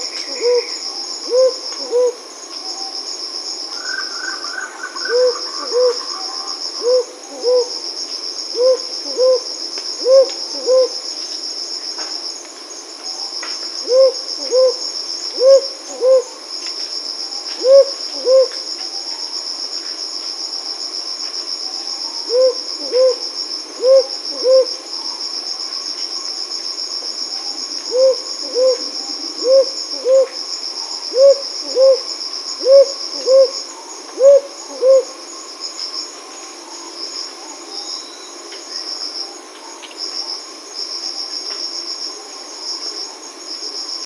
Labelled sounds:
Northern Boobook (Ninox japonica)
- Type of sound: song